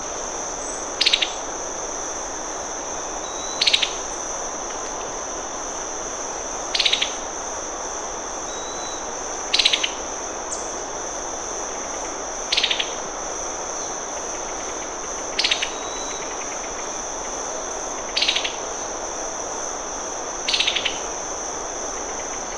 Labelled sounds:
Summer Tanager (Piranga rubra)
- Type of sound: call
- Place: La Petrolea area, Tachira 700 -, Venezuela
- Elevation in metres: 900
- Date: 1996-12-25 17:00